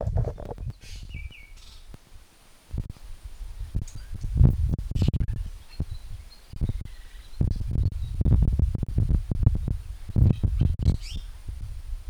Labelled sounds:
Olive Sunbird (Cyanomitra olivacea)
- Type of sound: call
- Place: Iringa, Iringa, Tanzania
- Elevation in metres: 1100
- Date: 2012-08-05 14:30